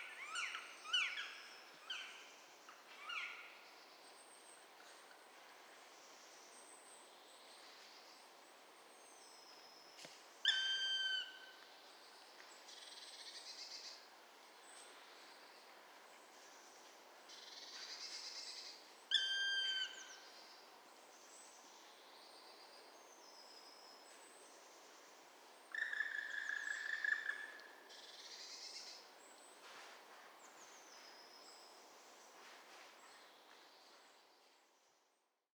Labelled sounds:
Black Woodpecker (Dryocopus martius)